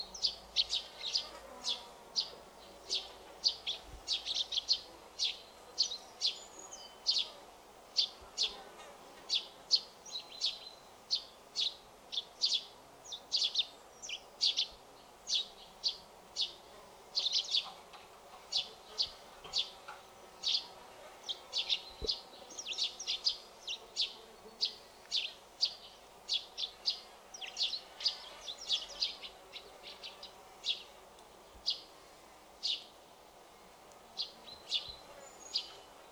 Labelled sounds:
Eurasian Tree Sparrow (Passer montanus)
- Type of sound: call
- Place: Umeå stad, Västerbottens län, Sweden
- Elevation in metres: 10
- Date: 2018-07-14 08:00